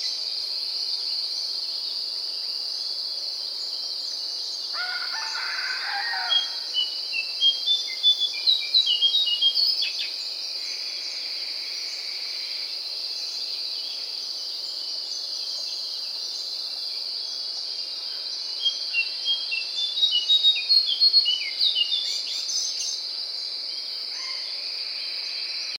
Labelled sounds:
Lesser Shortwing (Brachypteryx leucophris)
- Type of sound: song